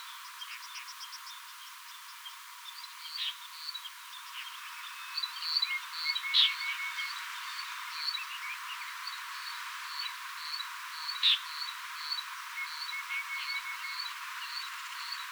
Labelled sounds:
Russet Bush Warbler (Locustella mandelli)
- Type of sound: song